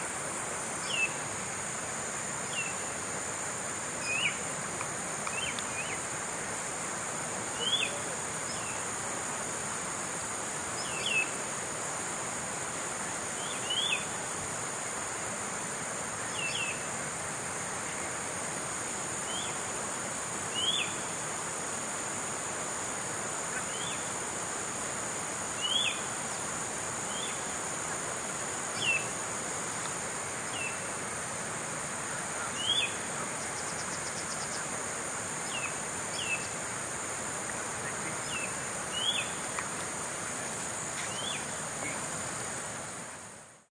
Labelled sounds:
Black-billed Thrush (Turdus ignobilis)
- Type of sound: call